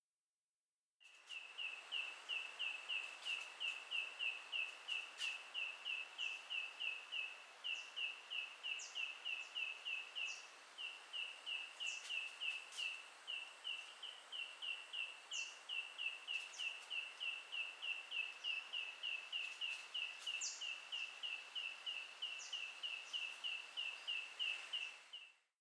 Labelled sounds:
White-throated Treecreeper (Cormobates leucophaea)
- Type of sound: call
- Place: Diggings Rd, Eungella, Queensland, Australia
- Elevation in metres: 850
- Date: 2019-12-18 05:05
- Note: Species was not observed. Track normalized